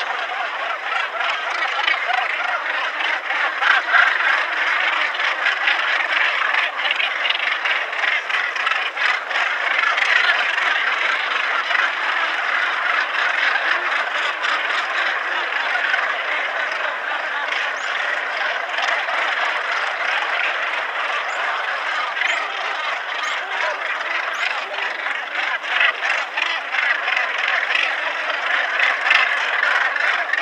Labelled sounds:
Northern Gannet (Morus bassanus)
- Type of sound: call